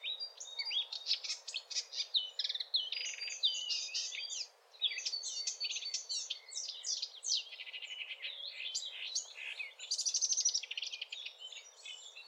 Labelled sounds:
Marsh Warbler (Acrocephalus palustris)
- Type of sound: song
- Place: Westbroek, De Bilt, Utrecht, Netherlands
- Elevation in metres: 0
- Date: 2021-05-24 16:27